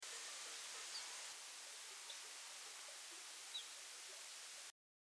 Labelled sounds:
Ortolan Bunting (Emberiza hortulana)
- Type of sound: nocturnal flight call
- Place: Arrondissement d'Oloron-Sainte-Marie (near Larrau), Pyrénées-Atlantiques, Nouvelle-Aquitaine, France
- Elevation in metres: 1300
- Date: 2021-08-24 23:30
- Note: tsrp, plik and tslew calls